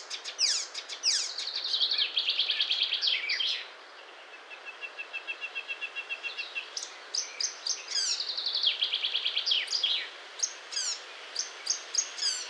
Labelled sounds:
Icterine Warbler (Hippolais icterina)
- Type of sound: song